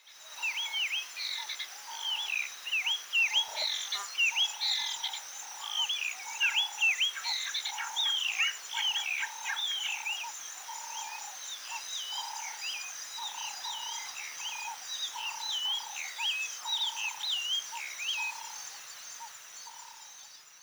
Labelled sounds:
Sooty Chat (Myrmecocichla nigra)
- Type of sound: song
- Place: Mbuela, Kisantu, Bas-Congo, Congo (Democratic Republic)
- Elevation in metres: 550
- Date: 2017-03-26 07:30
- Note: Not 100% certain as bird not seen, but a few were around and song seems to correspond quite well (e.g. with recording by Chappuis)